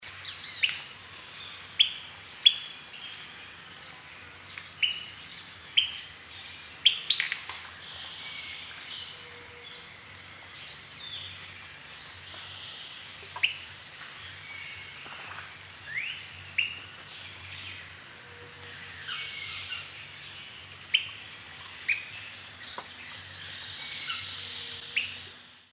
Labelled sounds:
Riverside Tyrant (Knipolegus orenocensis)
- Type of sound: call
- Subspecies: sclateri
- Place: Ilha Marchantaria, south of Manaus, Brazil
- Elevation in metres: 10
- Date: 2001-07-08 09:40
- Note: ssp. presumed form location. Downstream end of island, in flooded cecropias. With each bill snap it hunched shoulders and half spread wings